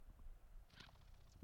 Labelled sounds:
Common Snipe (Gallinago gallinago)
- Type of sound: call
- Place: Isle of Rum, Scotland, United Kingdom
- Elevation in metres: 160
- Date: 2021-03-17 09:30